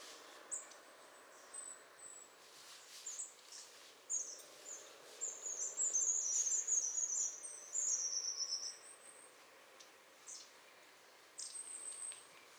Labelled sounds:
Long-tailed Tit (Aegithalos caudatus)
- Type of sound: call
- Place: Geldermalsen, West Betuwe, Gelderland, Netherlands
- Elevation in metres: 10
- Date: 2020-11-29 15:31